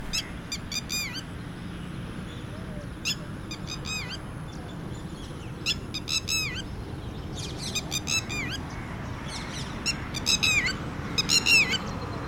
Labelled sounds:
Red-wattled Lapwing (Vanellus indicus)
- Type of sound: alarm call
- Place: Tanah Merah Coast Road, Singapore
- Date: 2021-08-22 10:23